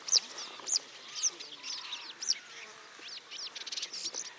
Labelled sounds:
Citrine Wagtail (Motacilla citreola)
- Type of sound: flight call
- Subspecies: citreola
- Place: Durgun, Khovd, Mongolia
- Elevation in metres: 1200
- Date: 2022-09-03 09:00